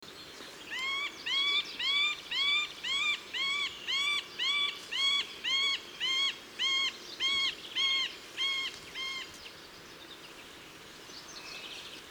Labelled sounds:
Middle Spotted Woodpecker (Dendrocoptes medius)
- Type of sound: call
- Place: Châbons, Isère, Auvergne-Rhône-Alpes, France
- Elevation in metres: 600
- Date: 2017-02-26 09:30